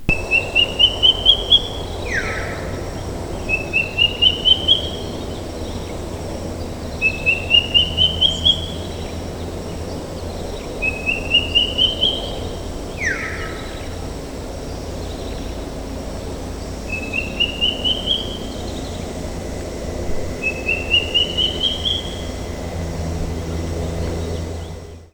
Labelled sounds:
Square-tailed Drongo-Cuckoo (Surniculus lugubris)
- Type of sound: song
- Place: Ban Nai Chong 'pylon line forest', Thailand
- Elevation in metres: 80
- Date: 1990-05-06